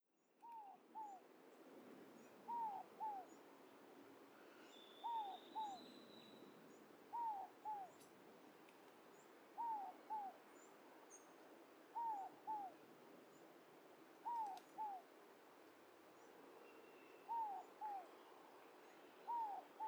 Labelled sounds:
Inca Dove (Columbina inca)
- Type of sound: song
- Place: Santa Ana, Provincia de San José (United World College Costa Rica), Costa Rica
- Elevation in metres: 900
- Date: 2017-10-25 14:00
- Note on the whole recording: Longer .wav file available upon request